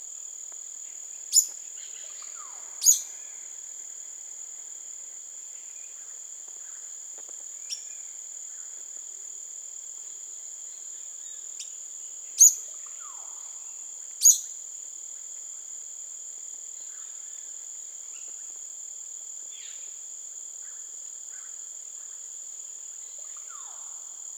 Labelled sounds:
Yellow-olive Flatbill (Tolmomyias sulphurescens)
- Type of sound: call
- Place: Reserva Natural Palmarí, Rio Javarí, AM, Brazil
- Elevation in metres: 80
- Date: 2020-11-20 09:00